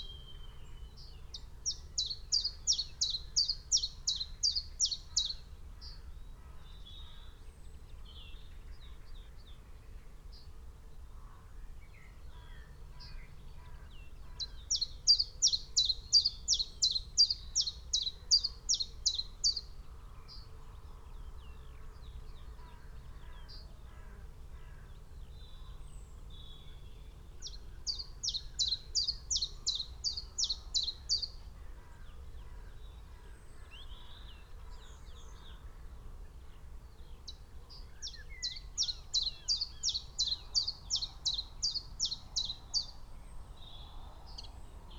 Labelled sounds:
Common Chiffchaff (Phylloscopus collybita)